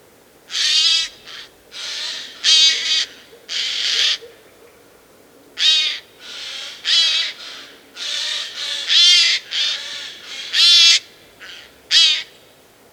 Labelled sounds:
Eurasian Jay (Garrulus glandarius)
- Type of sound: alarm call, duet
- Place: Potsdam-Mittelmark (near Bad Belzig), Brandenburg, Germany
- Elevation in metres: 90
- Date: 2020-12-25 12:15